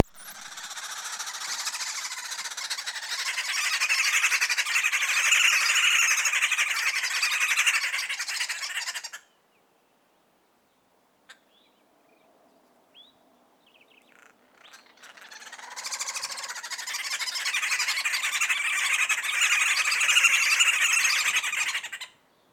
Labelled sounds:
Green Wood Hoopoe (Phoeniculus purpureus)
- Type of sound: call
- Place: Greater Plettenberg Bay, South Cape DC, Western Cape, South Africa
- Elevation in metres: 30
- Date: 2016-03-10 15:00
- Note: Group of about 5 birds in riverine forest, bowing to one another while calling